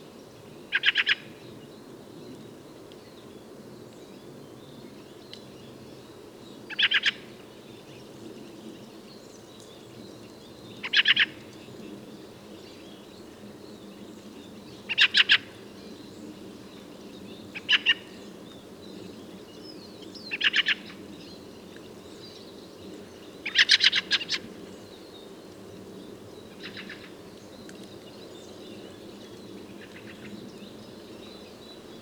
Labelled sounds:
Fieldfare (Turdus pilaris)
- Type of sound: call
- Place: Saint-Prix, Saône-et-Loire, Bourgogne-Franche-Comté, France
- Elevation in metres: 900
- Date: 2019-02-15 15:13